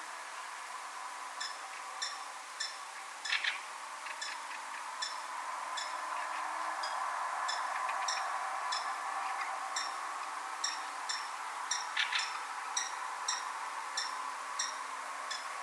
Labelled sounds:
Common Kestrel (Falco tinnunculus)